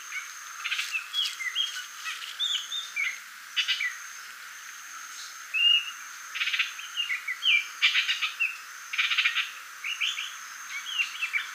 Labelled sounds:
Baltimore Oriole (Icterus galbula)